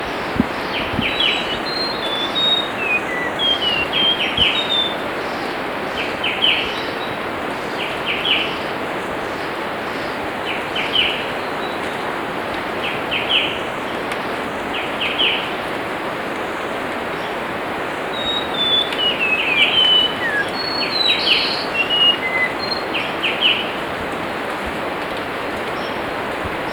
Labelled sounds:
White-browed Shortwing (Brachypteryx montana)
- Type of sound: song
- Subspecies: montana
- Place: Gunung Gede National Park, Java, Indonesia
- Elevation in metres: 1625
- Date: 1996-04-06